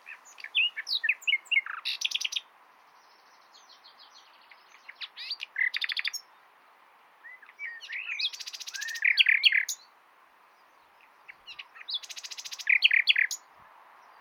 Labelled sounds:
Common Nightingale (Luscinia megarhynchos)
- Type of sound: song